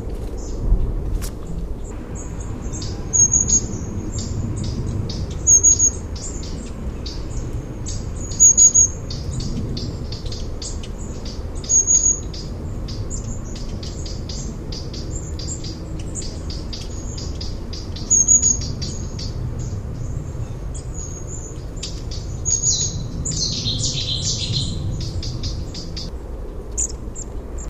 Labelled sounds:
Long-tailed Tit (Aegithalos caudatus)
- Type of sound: call